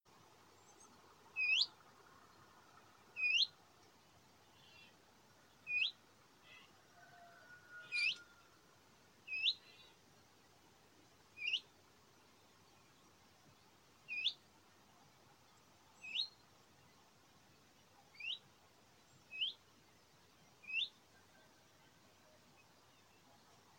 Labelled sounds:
Willow Warbler (Phylloscopus trochilus)
- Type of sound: call
- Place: Zoljani, Općina Oprisavci, Brodsko-posavska županija, Croatia
- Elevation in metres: 80
- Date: 2020-09-27 09:00